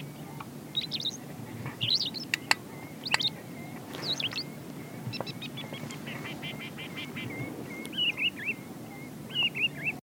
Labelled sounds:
Tibetan Lark (Melanocorypha maxima)
- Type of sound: song